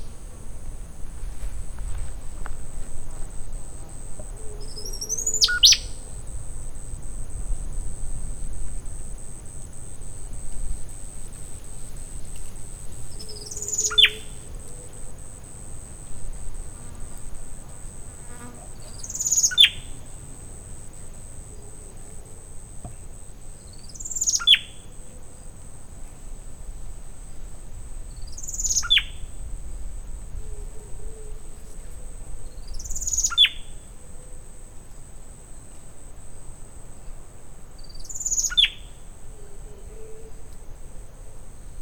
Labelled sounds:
Bay Wren (Cantorchilus nigricapillus)
- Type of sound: song